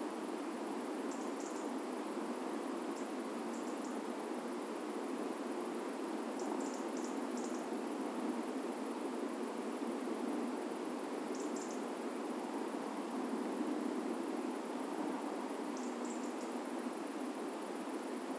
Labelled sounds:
European Robin (Erithacus rubecula)
- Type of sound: call